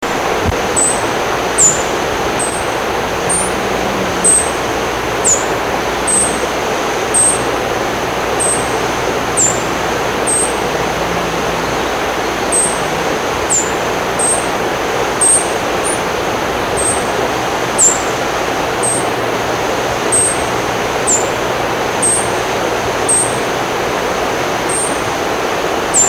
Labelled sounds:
Gorgeted Sunangel (Heliangelus strophianus)
- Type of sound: lekking
- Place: Pachijal, 7km N of Mindo, Pichincha Province, Ecuador
- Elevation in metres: 1430
- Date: 2004-12-08 09:00
- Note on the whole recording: 2 males lekking